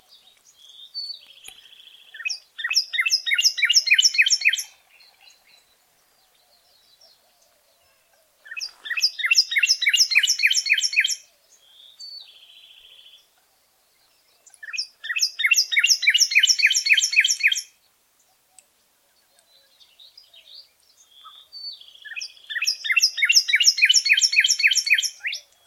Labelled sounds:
Northern Cardinal (Cardinalis cardinalis)
- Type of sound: song
- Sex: male
- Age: adult
- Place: Patagonia Lake SP, Santa Cruz County, Arizona, United States
- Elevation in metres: 1200
- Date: 2019-04-08 07:00